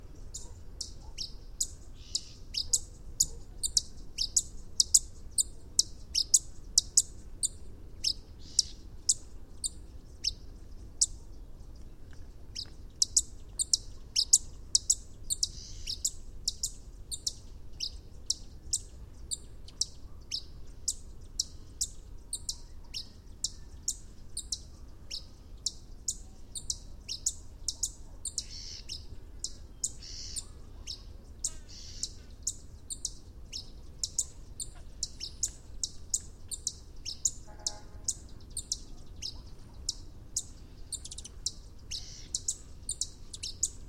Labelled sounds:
Mexican Violetear (Colibri thalassinus)
- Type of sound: song
- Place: PARQUE ECOLOGICO AJUSCO MEDIO, Mexico
- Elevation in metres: 2700
- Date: 2015-08-08 08:30